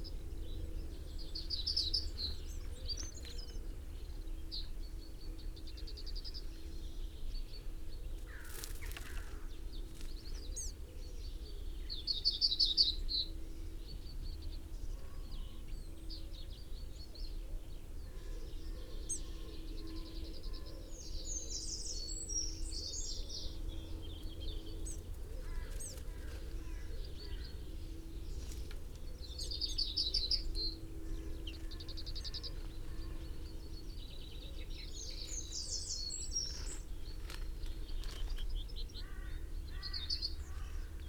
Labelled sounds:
Common Chaffinch (Fringilla coelebs)
- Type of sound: song